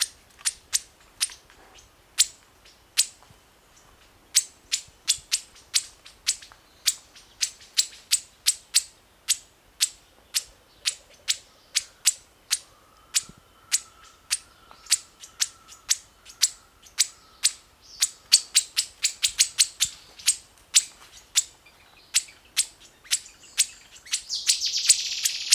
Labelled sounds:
Sao Tome Weaver (Ploceus sanctithomae)